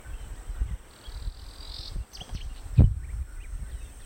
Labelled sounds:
Winding Cisticola (Cisticola marginatus)
- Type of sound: song
- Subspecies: nyansae
- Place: Semuliki Forest NP, Uganda
- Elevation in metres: 700
- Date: 2023-07-04 09:30